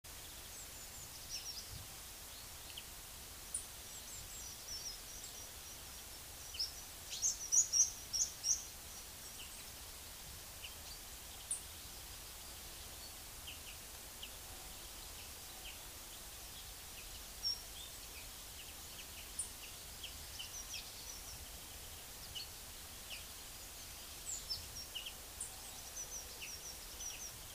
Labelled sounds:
Common Chaffinch (Fringilla coelebs)
- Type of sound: flight call
- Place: arroyo algarbe, hinojos, huelva, andalucía, Spain
- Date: 2016-01-14
- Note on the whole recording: La llamada se parece mucho a la del verderón, Chloris Chloris, con los que van mezclados estos pinzones. En general la zona es un cauce de arroyo casi seco, a penas con algunos charcos por la poca precipitación que ha habido este otoño, rodeado de todo un mosaico de ecosistemas. En parte de las orillas persiste lo que sería la vegetación natural, que serían grandes álamos, tarajales y carrizos, pero los agricultores han mondado gran parte de la estructura vegetal del cauce. Más allá se alternan pinares, restos de alcornocales, eriales, algún viñedo y cercados para ganado. El tramo en el que está hecha la grabación conserva un tipido zarzal alternado con carrizales y algunos álamos dentro de esa maraña vegetal. Además concserva algo de corriente y dado que tuvo agua en lo peor del verano estuvo actuando de bebedero